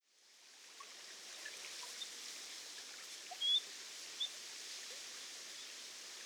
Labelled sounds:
Black-necked Grebe (Podiceps nigricollis)
- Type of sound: call
- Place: Lingé, Indre, Centre-Val de Loire, France
- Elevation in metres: 90
- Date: 2021-01-16 10:00